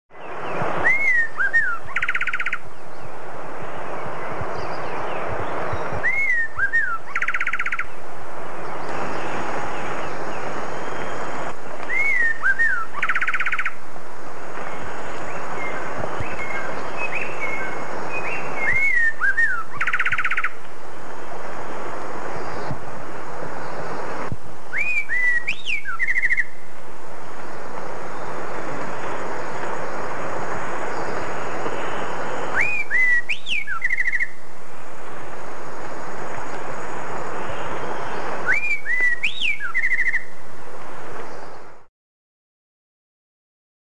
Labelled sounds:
Black-throated Wren (Pheugopedius atrogularis)
- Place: Sutawala Valley, Tawahka-Asangni Biosphere Reserve, Honduras
- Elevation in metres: 150
- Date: 2004-03-21
- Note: confirmation for new country record